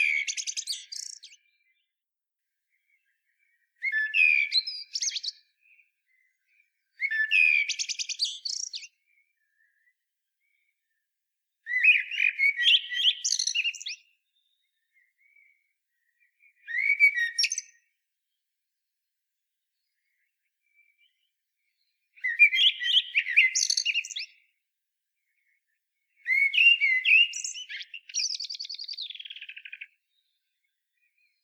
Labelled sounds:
Common Blackbird (Turdus merula)
- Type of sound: song